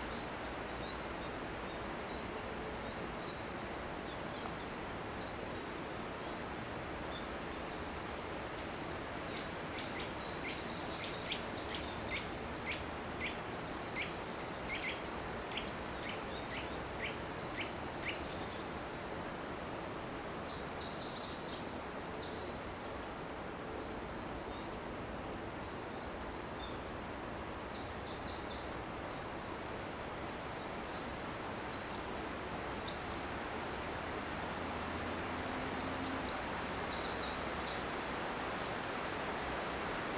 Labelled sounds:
Greenish Warbler (Phylloscopus trochiloides)
- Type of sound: song